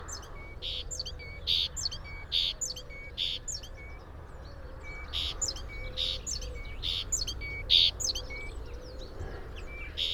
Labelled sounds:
Great Tit (Parus major)
- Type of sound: call
- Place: Ryedale District (near Helperthorpe), North Yorkshire, England, United Kingdom
- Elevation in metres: 80
- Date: 2018-02-08 07:35